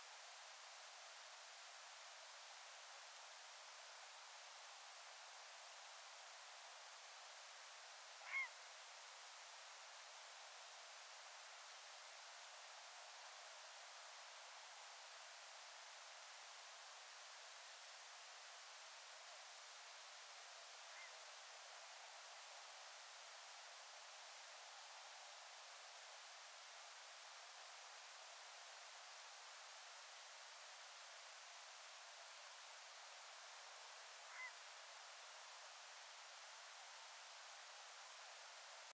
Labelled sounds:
Grey Heron (Ardea cinerea)